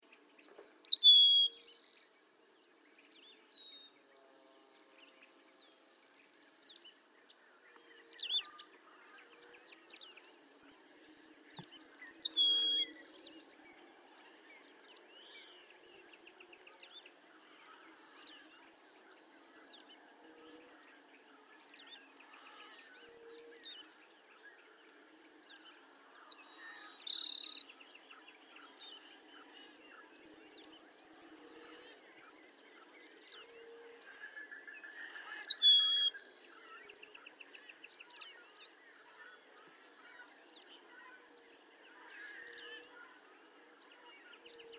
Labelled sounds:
Grassland Sparrow (Ammodramus humeralis)
- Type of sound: song
- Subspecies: xanthornus
- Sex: male
- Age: adult
- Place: Barba Azul Nature Reserve, Beni, Bolivia
- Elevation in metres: 150
- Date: 2021-11-14 06:37
- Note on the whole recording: singing from the top of isolated 2 and 5 m trees in the savannah; interval shortened at 1:49; individual no 1 of two recorded